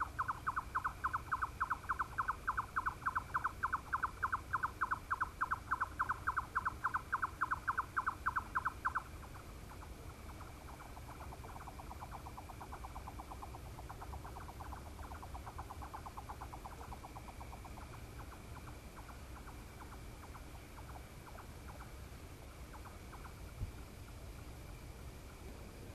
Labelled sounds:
Red-necked Nightjar (Caprimulgus ruficollis)